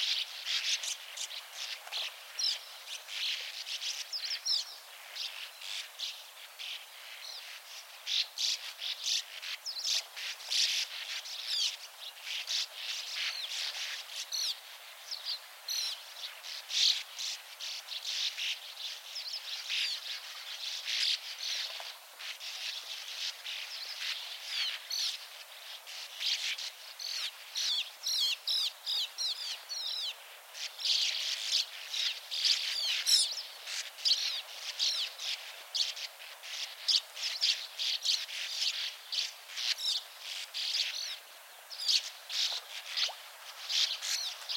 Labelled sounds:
Sand Martin (Riparia riparia)
- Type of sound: flight call